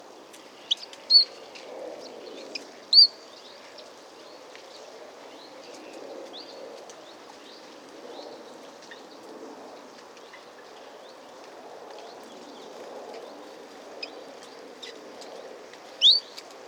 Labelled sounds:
Common Chiffchaff (Phylloscopus collybita)
- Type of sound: call
- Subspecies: tristis
- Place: Herblay, Val-d'Oise, Île-de-France, France
- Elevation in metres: 20
- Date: 2020-11-29 08:00